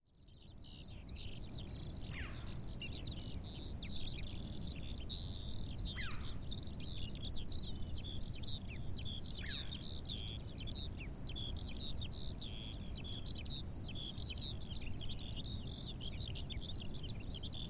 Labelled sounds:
Eurasian Skylark (Alauda arvensis)
- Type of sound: song
- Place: Inishbofin, County Galway, Ireland
- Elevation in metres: 20
- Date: 2015-04-23 09:30